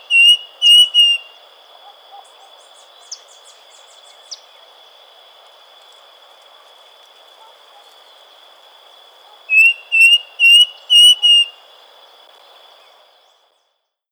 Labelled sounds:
Striped Cuckoo (Tapera naevia)
- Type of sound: song